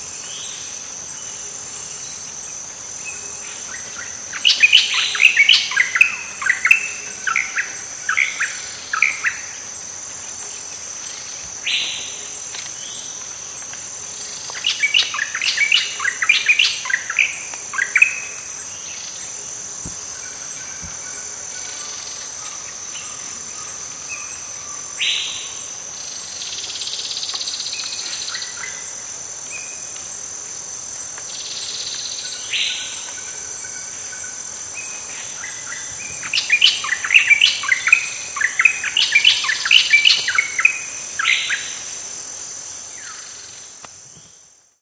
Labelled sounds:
Bronzed Drongo (Dicrurus aeneus)